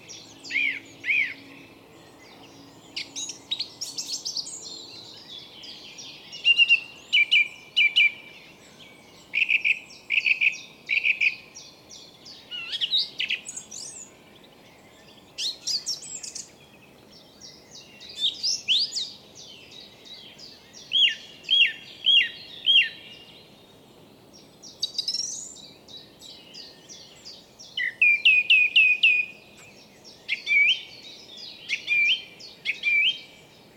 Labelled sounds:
Song Thrush (Turdus philomelos)
- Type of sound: song